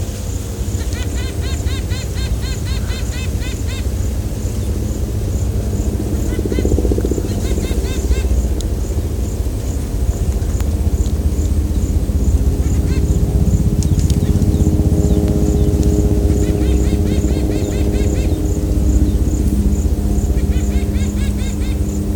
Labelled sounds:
Yellow-bellied Greenbul (Chlorocichla flaviventris)
- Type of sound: call
- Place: Victoria Falls, Hwange, Matabeleland North Province, Zimbabwe
- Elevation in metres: 900
- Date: 2019-09-14 17:15
- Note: Saw 1 bird and heard another call from dense vegetation along river. Recording modified: cut beginning clothing rustling noise, increased gain